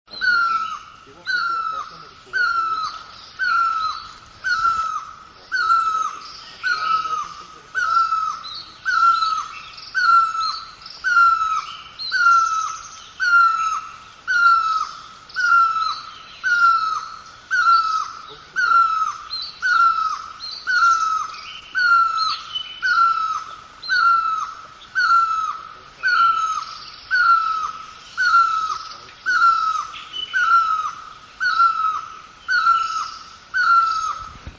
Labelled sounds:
Great Barbet (Psilopogon virens)
- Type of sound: call
- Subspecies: magnifica
- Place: Lava, Darjeeling, West Bengal, India
- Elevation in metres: 700
- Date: 2003-04-15 11:00